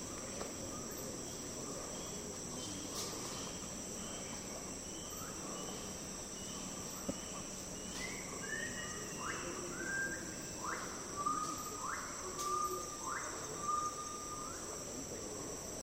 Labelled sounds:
Pale-billed Sicklebill (Drepanornis bruijnii)